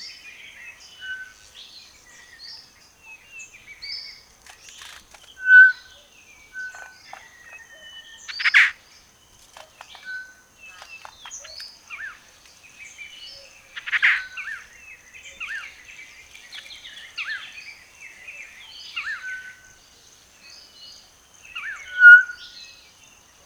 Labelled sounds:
Woodward's Batis (Batis fratrum)